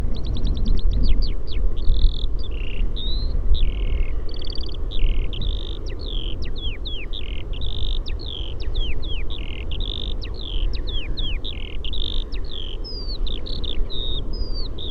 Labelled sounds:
Eurasian Skylark (Alauda arvensis)
- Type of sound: song
- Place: Ireland (near Tacumshane), Wexford, County Wexford, Ireland
- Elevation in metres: 10
- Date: 2021-06-11 13:00